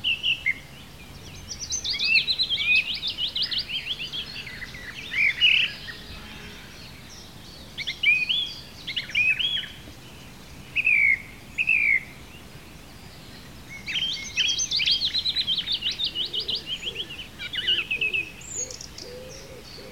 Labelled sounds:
Song Thrush (Turdus philomelos)
- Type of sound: song